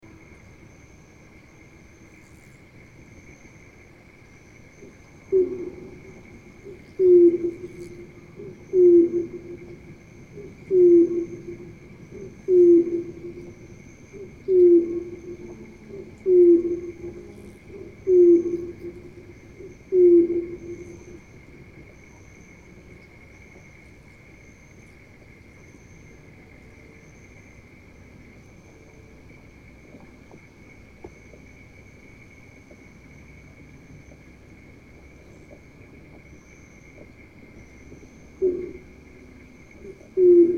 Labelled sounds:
Japanese Night Heron (Gorsachius goisagi)
- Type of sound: song
- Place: Cheju, Jeju-do, South Korea
- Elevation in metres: 190
- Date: 2019-06-17 20:00
- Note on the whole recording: lightly filtered to remove the humps from the close driveway. This bird was singing in the Japanese cedar forest, never showed itself in the open field. There are other two territories beside this one, and as there was one another bird stick together, this bird is presumed to be breed in the area